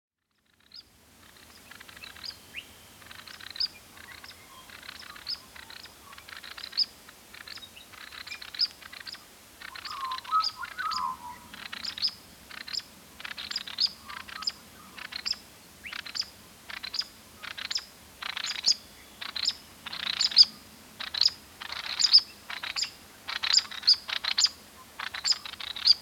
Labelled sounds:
Black-fronted Dotterel (Elseyornis melanops)
- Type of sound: call
- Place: Mount Wood Homestead area, Sturt NP, New South Wales, Australia
- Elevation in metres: 130
- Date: 2020-08-28 21:30